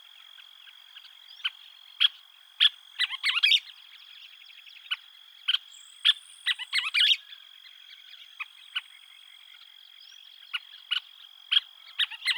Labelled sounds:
Scissor-tailed Flycatcher (Tyrannus forficatus)
- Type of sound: dawn song